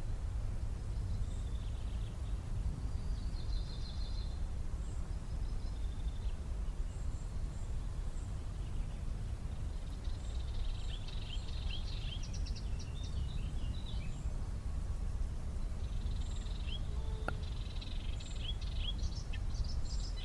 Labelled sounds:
Melodious Warbler (Hippolais polyglotta)
- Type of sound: Various songs types